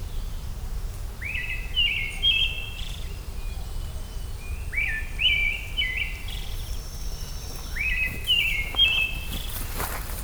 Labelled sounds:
Pale Thrush (Turdus pallidus)
- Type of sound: song